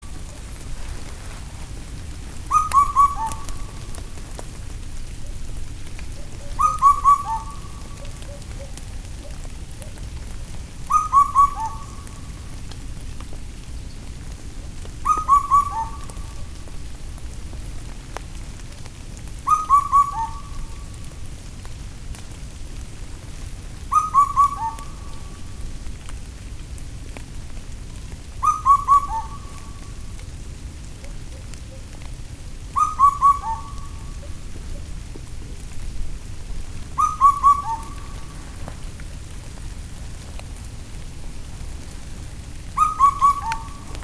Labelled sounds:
Indian Cuckoo (Cuculus micropterus)
- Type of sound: song
- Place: Khasanskiy rayon, Primorskiy kray, Russian Federation
- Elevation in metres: 130
- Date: 2015-05-13 09:30